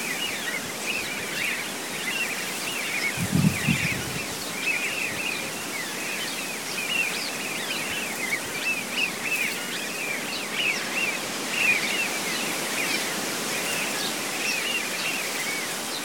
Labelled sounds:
Grey Hypocolius (Hypocolius ampelinus)
- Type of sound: call